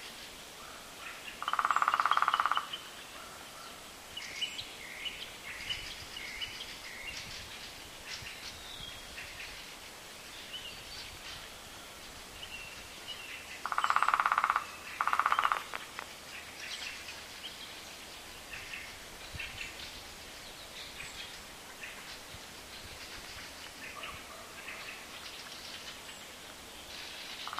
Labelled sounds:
Lesser Spotted Woodpecker (Dryobates minor)
- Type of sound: drumming